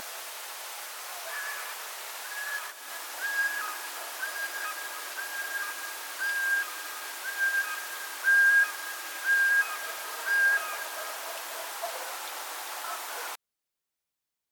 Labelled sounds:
Great Spotted Cuckoo (Clamator glandarius)
- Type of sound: nocturnal flight call
- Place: Solsonès (near Solsona), Lleida, Catalunya, Spain
- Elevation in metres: 700
- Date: 2021-03-23 01:00